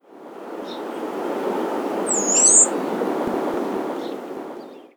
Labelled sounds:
Spotted Towhee (Pipilo maculatus)
- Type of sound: call
- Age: adult
- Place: Los Osos, Montana de Oro Campground, San Luis Obispo County, California, United States
- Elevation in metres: 20
- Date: 2020-11-21 11:08